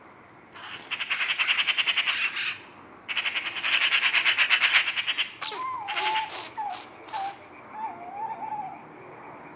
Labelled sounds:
Eurasian Magpie (Pica pica)
- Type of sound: alarm call
- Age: adult
- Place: Jullouville, Manche, Normandie, France
- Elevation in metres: 110
- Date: 2024-04-12 22:00
- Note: Couple de pie défendant leur nid face au dérangement d'une chouette hulotte